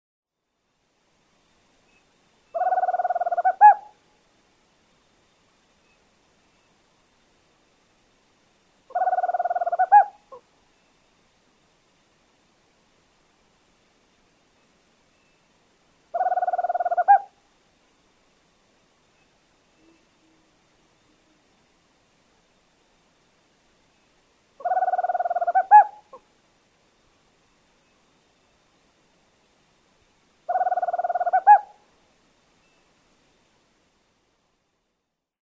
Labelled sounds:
Tropical Screech Owl (Megascops choliba)
- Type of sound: song
- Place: Bajos Submeridionales, (ruta hacia La Costa), San Cristobal, Santa Fe, Argentina